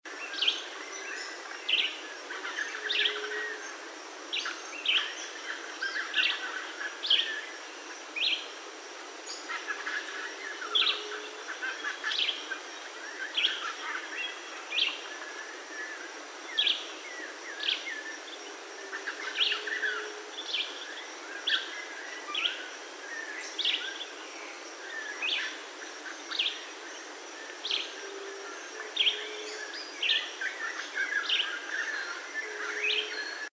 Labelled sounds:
Yellow-green Vireo (Vireo flavoviridis)
- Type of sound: song
- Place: Road from Gomez Farias to Rancho del Cielo, Tamaulipas, Mexico
- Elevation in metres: 700
- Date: 1989-08-16